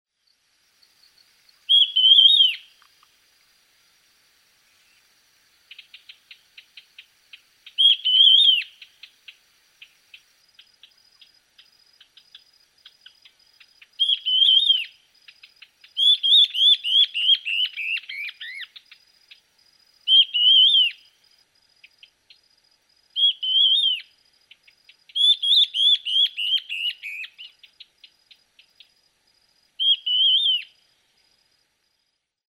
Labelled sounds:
Stripe-backed Antbird (Myrmorchilus strigilatus)
- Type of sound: song
- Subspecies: suspicax
- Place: Serrania de Acambuco, Tartagal, Salta, Argentina
- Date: 2005-03-30